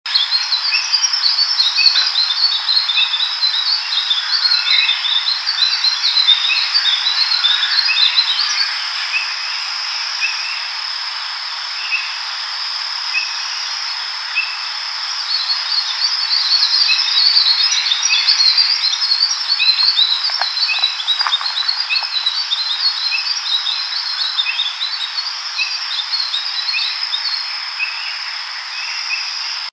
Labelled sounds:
White-bellied Robin-Chat (Cossyphicula roberti)
- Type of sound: song
- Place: Buhoma2, Bwindi Impenetrable Forest, Uganda
- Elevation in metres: 1500
- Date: 2012-09-05 09:30